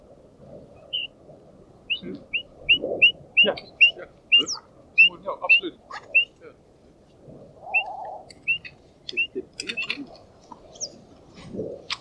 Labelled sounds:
Eurasian Dotterel (Charadrius morinellus)
- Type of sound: call, flight call
- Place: Uithuizermeeden, Eemsmond, Groningen, Netherlands
- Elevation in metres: 0
- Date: 2023-05-05 11:26
- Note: Some speech in the background filtered out slightly